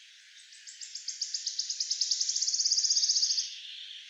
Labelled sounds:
Wood Warbler (Phylloscopus sibilatrix)
- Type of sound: song
- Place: Otterlo, Ede, Gelderland, Netherlands
- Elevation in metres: 50
- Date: 2017-06-07 15:42